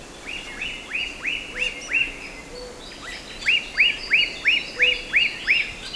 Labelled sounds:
Black-backed Puffback (Dryoscopus cubla)
- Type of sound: call
- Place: Massingini NaturalForestReserve_Magharibi, Mjini Magharibi Region_Zanzibar, Tanzania
- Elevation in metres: 110
- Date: 2021-01-26 07:37